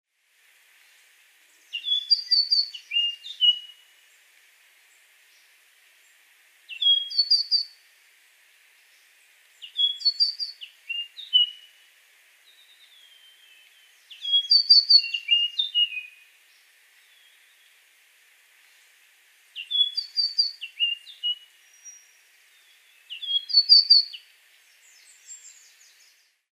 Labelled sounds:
Orange-bellied Euphonia (Euphonia xanthogaster)
- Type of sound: song
- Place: Reserva Las Tangaras, Mindo, Pichincha, Ecuador
- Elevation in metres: 1400
- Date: 2013-12-06 07:19